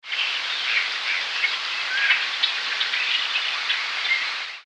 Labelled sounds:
Ticking Doradito (Pseudocolopteryx citreola)
- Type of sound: second song?
- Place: Rio Carapari, Tartagal, Salta, Argentina
- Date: 2005-09-10